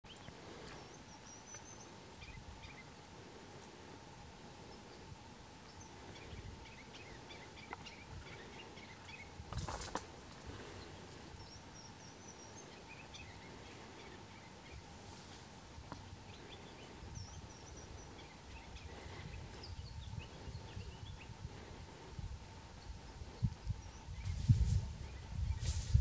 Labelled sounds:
Ruby-crowned Kinglet (Corthylio calendula)
- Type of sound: song
- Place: Saltillo, Coahuila de Zaragoza, Mexico
- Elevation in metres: 2500
- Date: 2017-03-02 12:30
- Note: Sound extracted from a video. Heard in a oak forest canyon